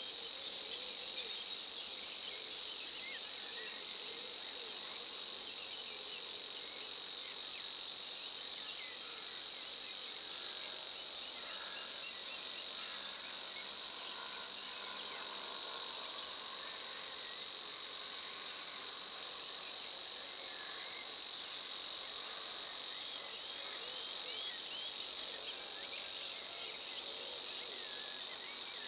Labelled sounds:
Savi's Warbler (Locustella luscinioides)